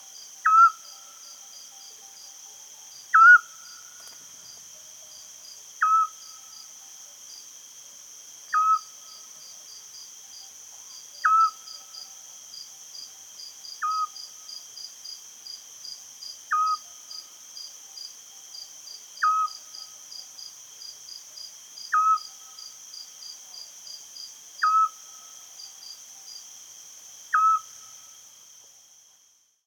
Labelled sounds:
Eurasian Scops Owl (Otus scops)
- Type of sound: song